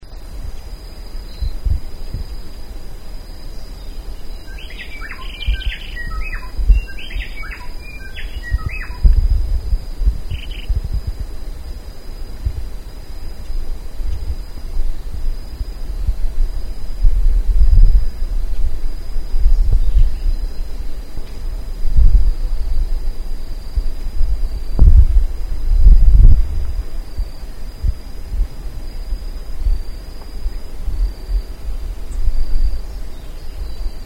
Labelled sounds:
Whiskered Wren (Pheugopedius mystacalis)
- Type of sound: song
- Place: FARALLON DE MEDINA, Colombia
- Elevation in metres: 1700
- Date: 2009-02-15 08:00